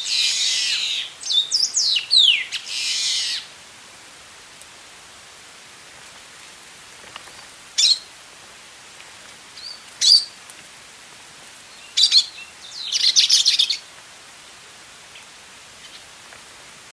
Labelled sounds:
Long-tailed Meadowlark (Leistes loyca)